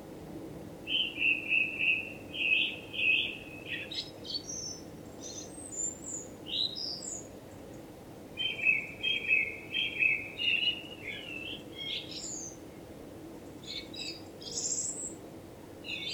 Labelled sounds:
Song Thrush (Turdus philomelos)
- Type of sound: song